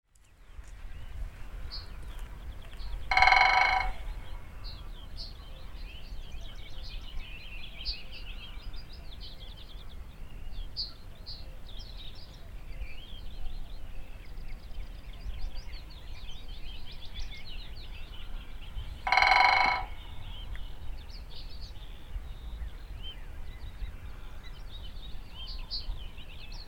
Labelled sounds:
Great Spotted Woodpecker (Dendrocopos major)
- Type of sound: drumming
- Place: Gmina Lipowiec Kościelny (near Turza Mała), mławski, mazowieckie, Poland
- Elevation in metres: 130
- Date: 2016-04-30 07:00